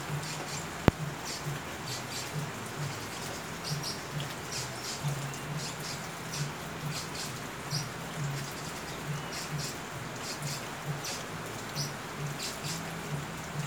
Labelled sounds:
Black-headed Saltator (Saltator atriceps)
- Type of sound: call